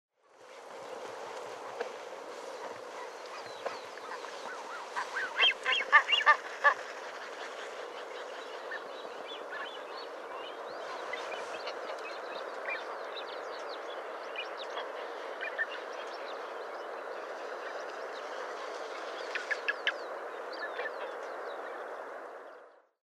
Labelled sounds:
Upland Goose (Chloephaga picta)
- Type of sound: call
- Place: Northern Tierra del Fuego, XII Región, Chile
- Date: 2018-12-12 08:30